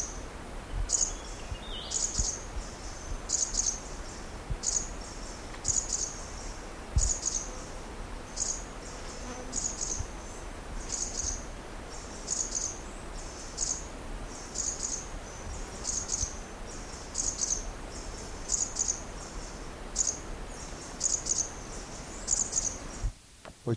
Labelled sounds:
Lesser Violetear (Colibri cyanotus)
- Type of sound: song